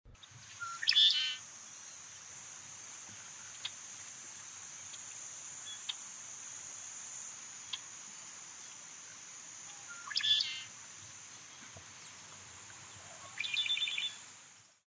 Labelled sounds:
Red-winged Blackbird (Agelaius phoeniceus)
- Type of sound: song
- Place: Los Guatuzos, Nicaragua
- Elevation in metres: 0